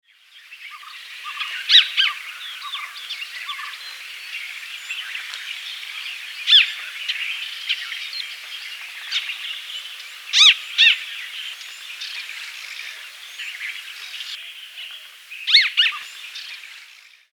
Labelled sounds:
Crested Treeswift (Hemiprocne coronata)
- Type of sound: call
- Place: Mudumulai, India
- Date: 2004-12-19